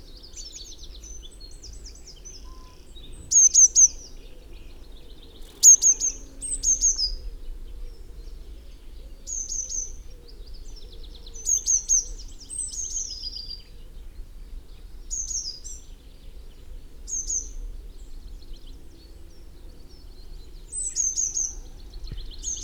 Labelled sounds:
Eurasian Blue Tit (Cyanistes caeruleus)
- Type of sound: call